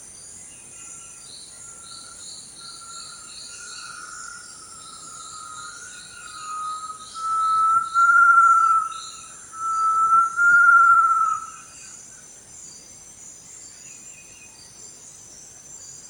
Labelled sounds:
Great Tinamou (Tinamus major)
- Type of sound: song